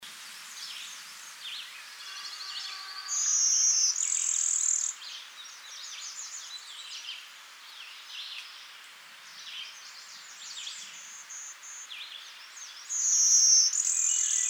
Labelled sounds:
Blue-winged Warbler (Vermivora cyanoptera)
- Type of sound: song
- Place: S of Old Mine Rd X Millbrook Rd, Delaware Water Gap area, Warren Co., NJ, United States
- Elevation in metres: 130
- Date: 2012-05-13 12:00
- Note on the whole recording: Response to playback, giving A songs, from the same bird as in XC101663. Perched about 6m up in trees at edge of power line cut